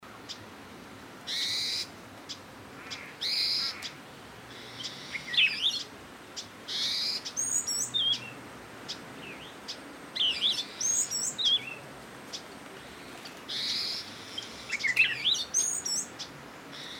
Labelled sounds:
Northern Black Flycatcher (Melaenornis edolioides)
- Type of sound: call, song
- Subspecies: lugubris
- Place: Dunga, Kisumu, Kenya
- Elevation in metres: 1150
- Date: 2017-12-02 15:30